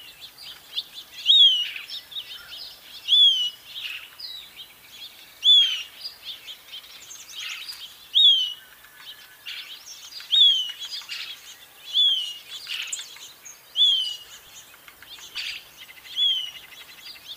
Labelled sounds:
Say's Phoebe (Sayornis saya)